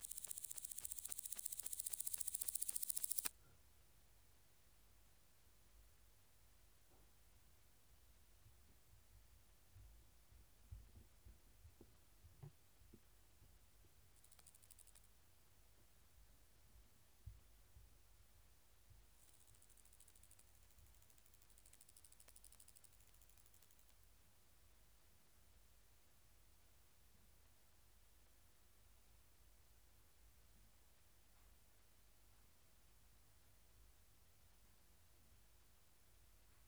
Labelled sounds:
Woodland Grasshopper (Omocestus rufipes)
- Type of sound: calling song